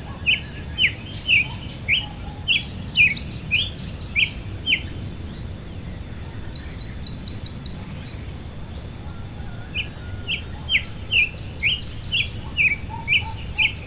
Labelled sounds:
Slate-throated Whitestart (Myioborus miniatus)
- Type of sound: song